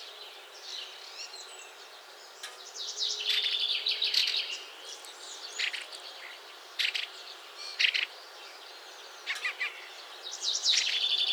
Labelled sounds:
Fieldfare (Turdus pilaris)